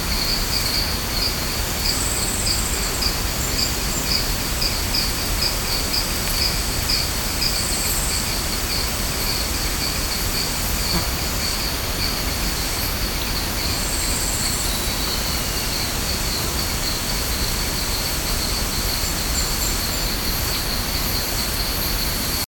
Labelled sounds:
Madagascar Blue Pigeon (Alectroenas madagascariensis)
- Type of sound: song